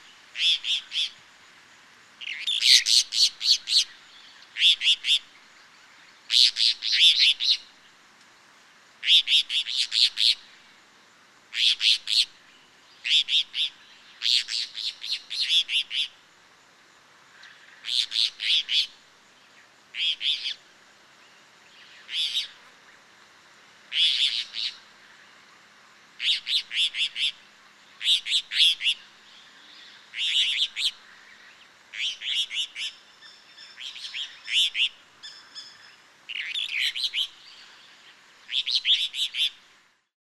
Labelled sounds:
Yellow-billed Shrike (Corvinella corvina)
- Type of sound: call